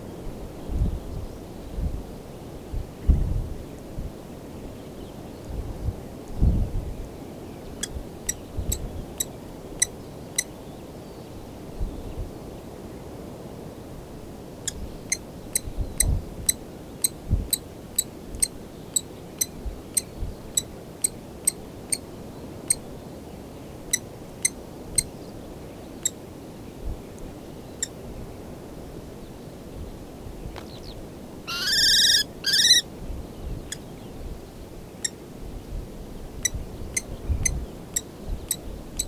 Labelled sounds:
Common Kestrel (Falco tinnunculus)